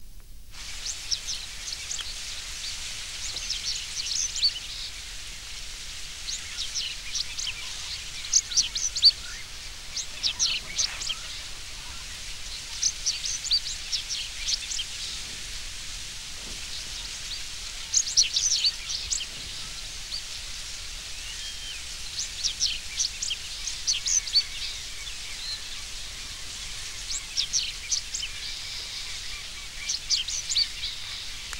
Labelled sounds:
Correndera Pipit (Anthus correndera)
- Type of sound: song
- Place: Taim area, Rio Grande do Sul, Brazil
- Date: 2005-08-08 08:00
- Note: ID certainty 90%. (Archiv. tape 382 side A track 2 seq. A)